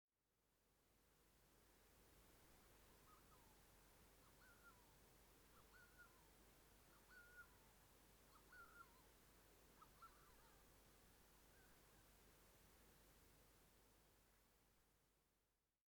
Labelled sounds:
Manx Shearwater (Puffinus puffinus)
- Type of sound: nocturnal flight call
- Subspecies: puffinus
- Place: Rùm, Highland Council, Scotland, United Kingdom
- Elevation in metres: 10
- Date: 2022-04-15 04:23